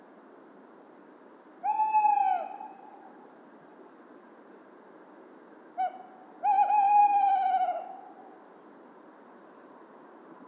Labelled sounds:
Tawny Owl (Strix aluco)
- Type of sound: song
- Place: Degernäs, Umeå, Västerbottens län, Sweden
- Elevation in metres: 10
- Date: 2018-04-25 00:00